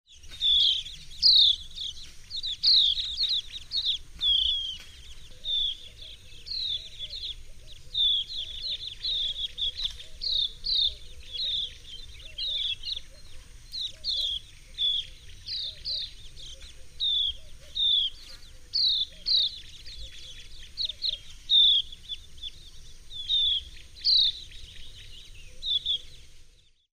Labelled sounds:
Northern Yellow White-eye (Zosterops senegalensis)
- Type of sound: call
- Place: Atewa Farmbush, Sagyimase, Ghana
- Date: 2022-03-12 08:00